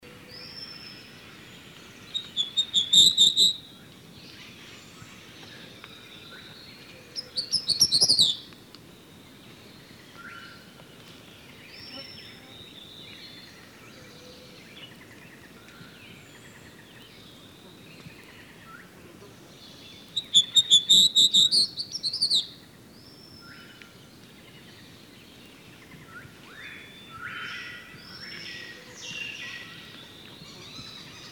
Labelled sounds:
Grey-and-gold Warbler (Myiothlypis fraseri)
- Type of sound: duet
- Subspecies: fraseri
- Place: Loja: Tambo Negro 10 km E Macará, Ecuador
- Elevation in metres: 650
- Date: 1991-02-04